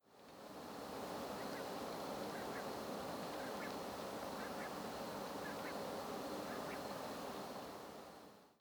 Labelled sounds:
Common Quail (Coturnix coturnix)
- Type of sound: nocturnal flight call
- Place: Tarnos, Landes, Nouvelle-Aquitaine, France
- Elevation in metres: 40
- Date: 2021-05-15 04:43